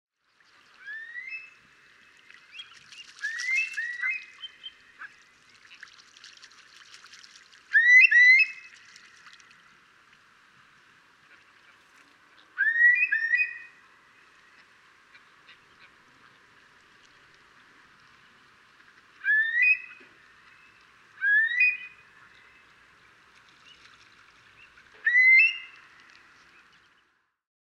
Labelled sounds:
Eurasian Curlew (Numenius arquata)
- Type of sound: call
- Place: De Blikken, Zeeland, Netherlands
- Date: 2011-08-02